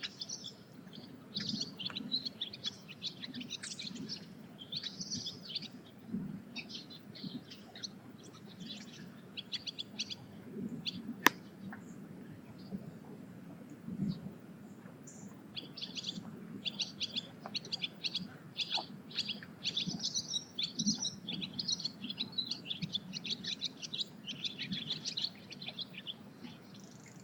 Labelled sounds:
Barn Swallow (Hirundo rustica)